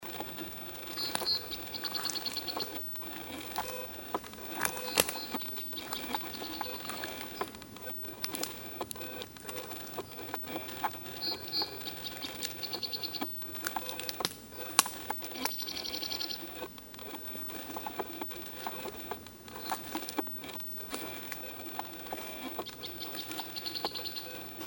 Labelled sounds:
Two-barred Crossbill (Loxia leucoptera)
- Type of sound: song
- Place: Hjulagermyr, near Svinemosen, Bornholm, Denmark
- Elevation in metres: 80
- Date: 2011-08-21 19:30
- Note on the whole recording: Song recorded at Hjulagermyr in the forest Almindingen on Bornholm